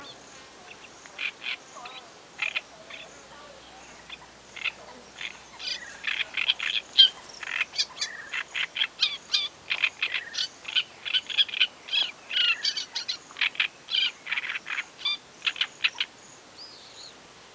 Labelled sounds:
Great Reed Warbler (Acrocephalus arundinaceus)
- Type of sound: song
- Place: Mining pond west of Haho River, Maritime, Togo
- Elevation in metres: 10
- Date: 2014-03-08 09:15
- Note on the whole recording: Recorded with Olympus LS-11 and Sennheiser ME67